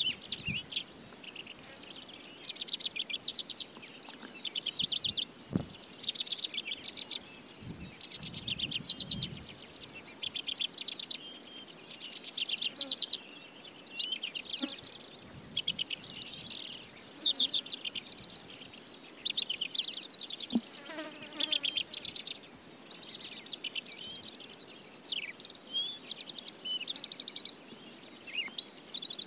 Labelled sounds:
Melodious Lark (Mirafra cheniana)